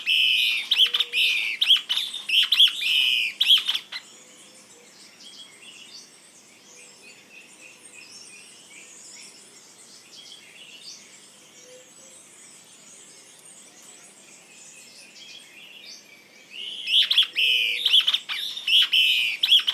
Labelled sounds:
Yellow-bellied Elaenia (Elaenia flavogaster)
- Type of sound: call